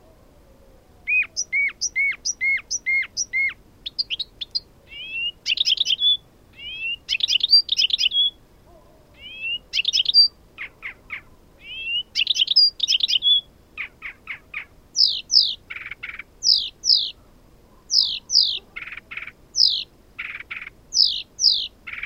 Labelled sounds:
Blyth's Reed Warbler (Acrocephalus dumetorum)
- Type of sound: song